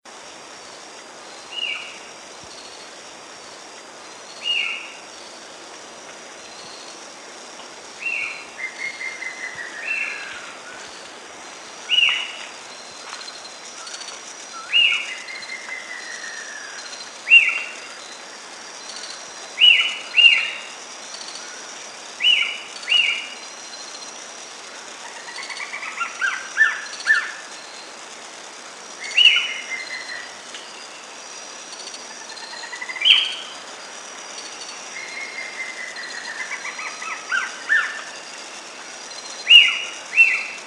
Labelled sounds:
Greyish Mourner (Rhytipterna simplex)
- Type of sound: call, song
- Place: Estação Ecológica de Murici, Murici, Alagoas, Brazil
- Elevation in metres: 580
- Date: 2002-10-10 04:50
- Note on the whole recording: DCB 428-1